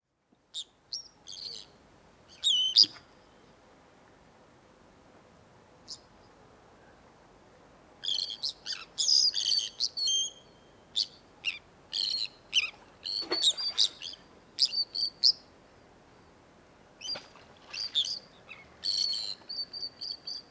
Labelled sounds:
Sandwich Tern (Thalasseus sandvicensis)
- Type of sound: flight call, Diving sound
- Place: 4 Águas, Tavira, Faro, Portugal
- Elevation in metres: 0
- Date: 2022-11-30 17:15